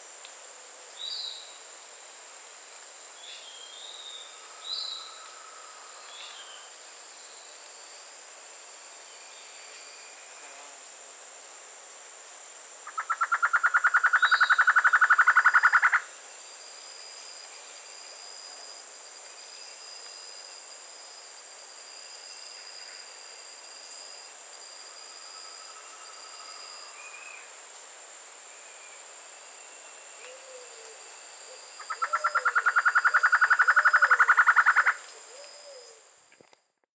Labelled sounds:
Amazonian Antshrike (Thamnophilus amazonicus)
- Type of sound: song